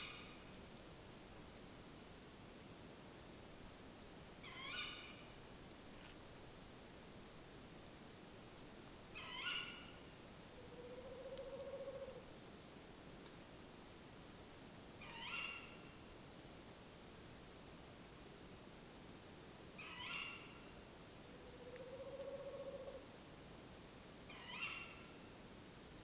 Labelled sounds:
Tawny Owl (Strix aluco)